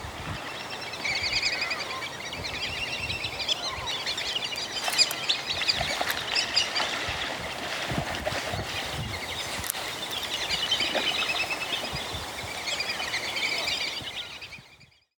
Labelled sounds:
Black-bellied Whistling Duck (Dendrocygna autumnalis)